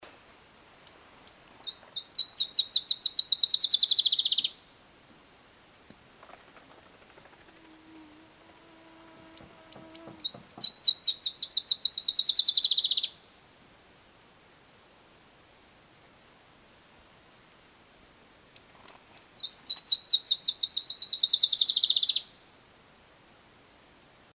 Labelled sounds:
Black-crested Warbler (Myiothlypis nigrocristata)
- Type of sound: song
- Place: Tandayapa Valley, Pichincha, Ecuador
- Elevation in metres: 2250
- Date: 2009-06-02 17:45